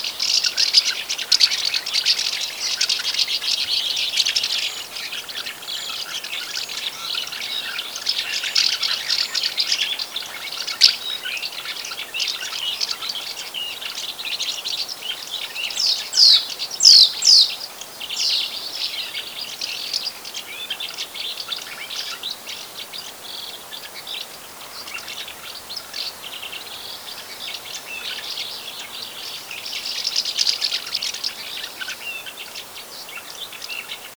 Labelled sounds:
Common House Martin (Delichon urbicum)